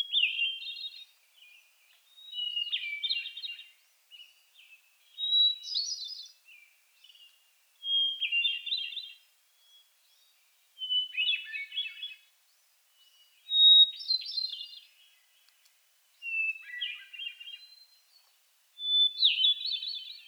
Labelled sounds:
Hermit Thrush (Catharus guttatus)